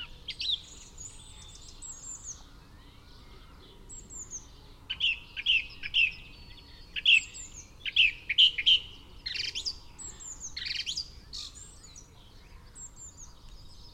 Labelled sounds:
Song Thrush (Turdus philomelos)
- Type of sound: song